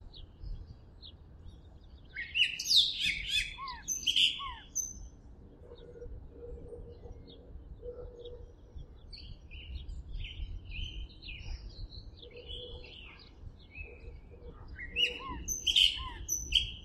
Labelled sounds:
Blue Mockingbird (Melanotis caerulescens)
- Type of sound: song
- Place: Mx, Distrito Federal, Lomas de Bezares, Calle Colina, Mexico
- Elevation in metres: 2400
- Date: 2015-06-22 09:30
- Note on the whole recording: We are in the middle of the city with the car and the rest Wildtronics